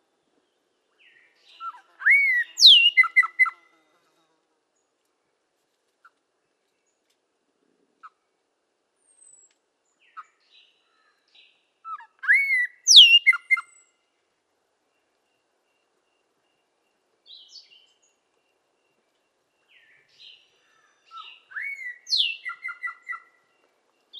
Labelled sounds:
Blue Mockingbird (Melanotis caerulescens)